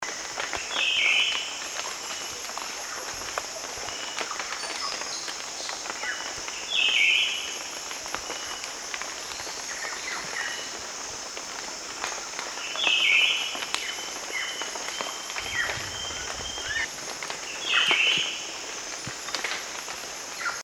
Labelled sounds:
Rufous-browed Peppershrike (Cyclarhis gujanensis)
- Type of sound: song
- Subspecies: gujanensis
- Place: Rio Chandless - Parque Estadual Chandless, Manoel Urbano - Acre, Brazil
- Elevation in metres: 180
- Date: 2019-05-07 06:30